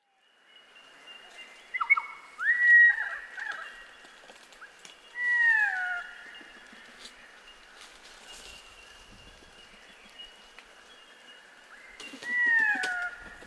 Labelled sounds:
Pied Currawong (Strepera graculina)
- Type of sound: song
- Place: Bellbrook, New South Wales, Australia
- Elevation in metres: 110
- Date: 2013-07-17 09:30
- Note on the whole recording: Mainly descending shorter calls